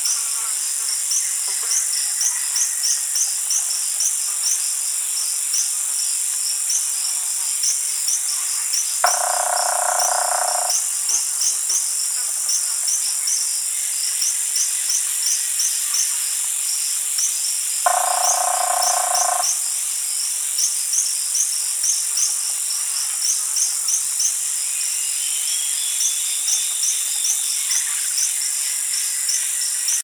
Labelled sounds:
Rufous-headed Woodpecker (Celeus spectabilis)
- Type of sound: drumming